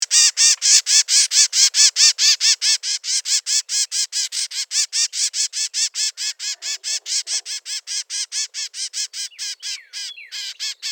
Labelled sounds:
Bell's Vireo (Vireo bellii)
- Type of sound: call
- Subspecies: bellii
- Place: United States near Rocksprings, Edwards Co., Texas, United States
- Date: 2009-05-29 15:15